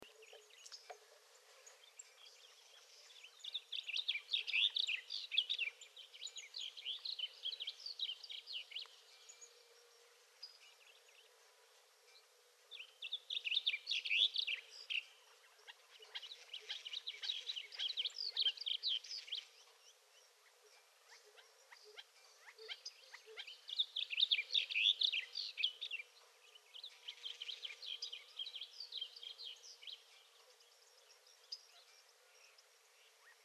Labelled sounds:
Blue Grosbeak (Passerina caerulea)
- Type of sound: song
- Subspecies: interfusa
- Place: San Simon, Hidalgo County, Arizona, United States
- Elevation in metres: 1300
- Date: 2019-08-31 05:31